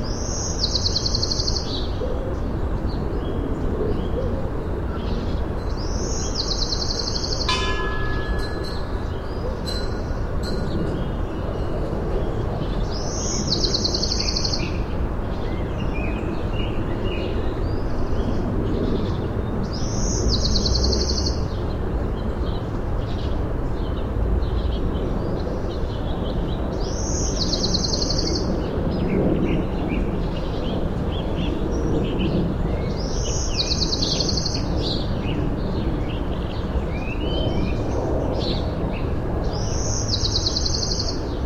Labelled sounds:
Bewick's Wren (Thryomanes bewickii)
- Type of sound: song